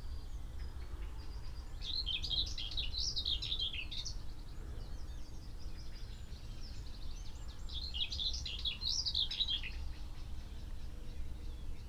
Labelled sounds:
Common Whitethroat (Curruca communis)
- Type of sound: song